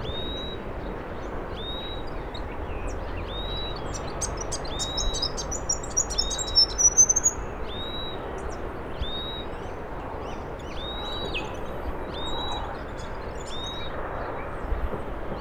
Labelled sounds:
Beautiful Firetail (Stagonopleura bella)
- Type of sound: call